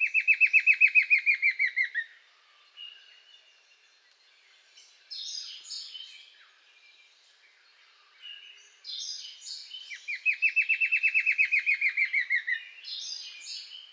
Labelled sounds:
Ivory-billed Woodcreeper (Xiphorhynchus flavigaster)
- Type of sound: song